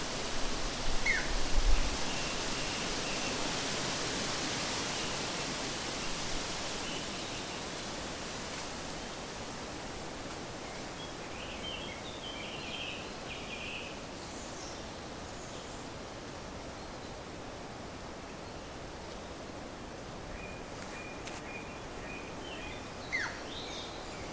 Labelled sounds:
European Green Woodpecker (Picus viridis)
- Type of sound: begging call
- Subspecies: viridis
- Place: Tés, Várpalota District, Veszprém, Hungary
- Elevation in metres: 420
- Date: 2018-06-23 08:15